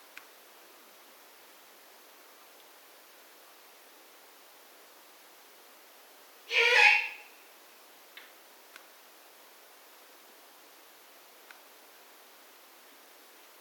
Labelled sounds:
Great Horned Owl (Bubo virginianus)
- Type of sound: begging call